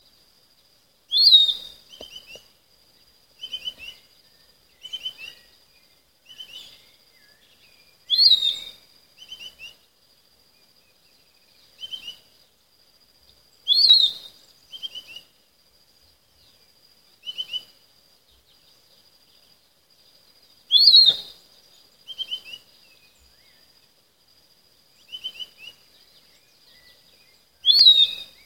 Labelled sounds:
Piratic Flycatcher (Legatus leucophaius)
- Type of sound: song
- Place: Poções, Bahia, Brazil
- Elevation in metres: 1000
- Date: 2017-01-11 10:30